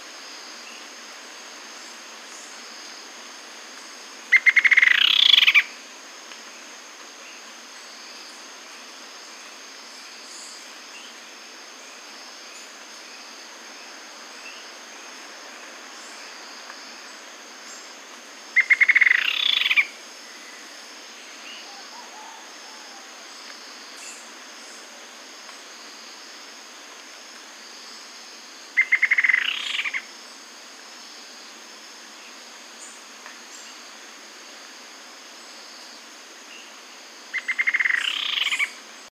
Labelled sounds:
Rusty-winged Antwren (Herpsilochmus frater)
- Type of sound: song